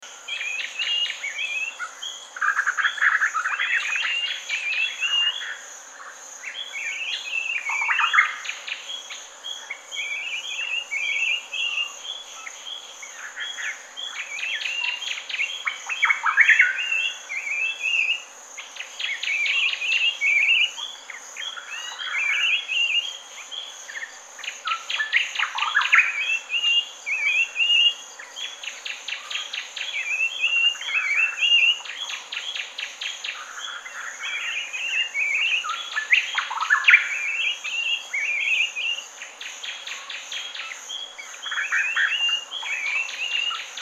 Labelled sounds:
East Coast Akalat (Sheppardia gunningi)
- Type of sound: song
- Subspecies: bensoni
- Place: Mokwazi Forest, nr Chibaka, Nkhata Bay, Northern Region, Malawi
- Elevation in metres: 600
- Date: 2015-12-03 06:26